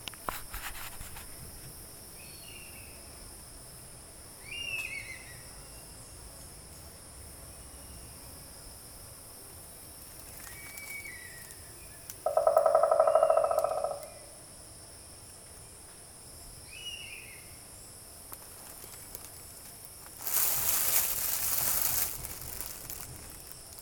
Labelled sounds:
Yellow-faced Flameback (Chrysocolaptes xanthocephalus)
- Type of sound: drumming
- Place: Sibaliw Research Station Panay, Philippines
- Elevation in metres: 800
- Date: 2017-03-14 08:00